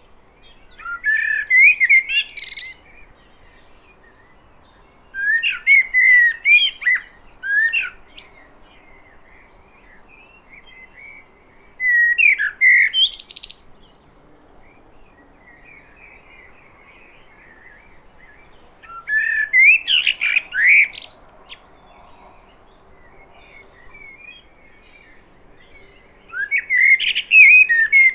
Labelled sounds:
Common Blackbird (Turdus merula)
- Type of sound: song